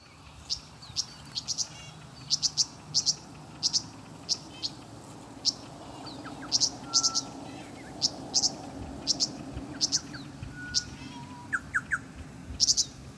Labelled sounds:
Tawny Grassbird (Cincloramphus timoriensis)
- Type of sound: song
- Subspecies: alisteri
- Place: Katherine, Katherine Municipality, Northern Territory, Australia
- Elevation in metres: 110
- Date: 2024-03-31 10:45